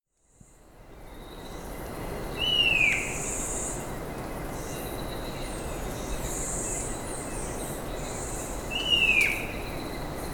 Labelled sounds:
Ocellated Tapaculo (Acropternis orthonyx)
- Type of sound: call
- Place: Reserva Rio Blanco, Aguas de Manizales, Manizales, Colombia
- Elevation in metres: 2600
- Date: 2017-11-28 17:48
- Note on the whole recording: Unfiltered